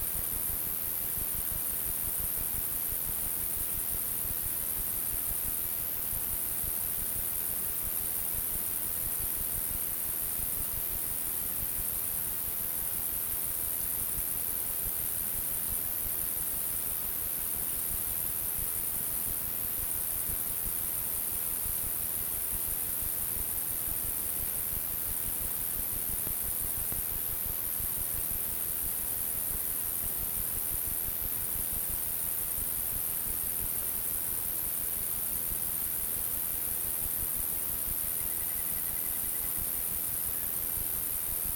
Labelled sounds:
Little Grebe (Tachybaptus ruficollis)
- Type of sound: nocturnal flight call